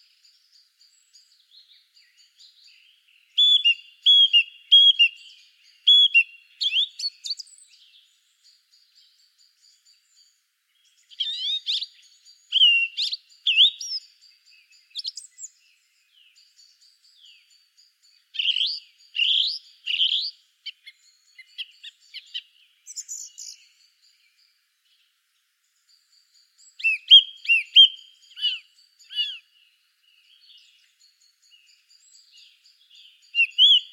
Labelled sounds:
Song Thrush (Turdus philomelos)
- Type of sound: song